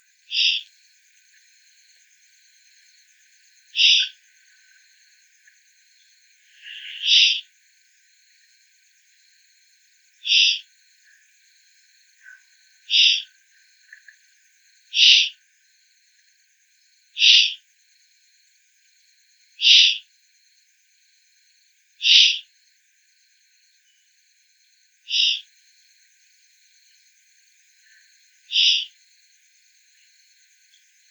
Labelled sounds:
Spotted Eagle-Owl (Bubo africanus)
- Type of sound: begging call
- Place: Klerksdorp, Southern DC, North West, South Africa
- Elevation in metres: 1300
- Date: 2018-12-04 20:00